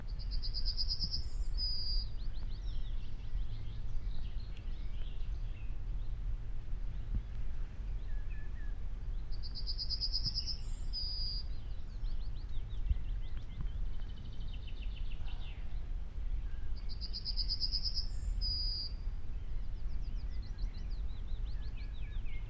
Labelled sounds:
Yellowhammer (Emberiza citrinella)
- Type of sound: song
- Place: Dwingeloo, Westerveld, Drenthe, Netherlands
- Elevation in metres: 10
- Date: 2016-05-25 20:30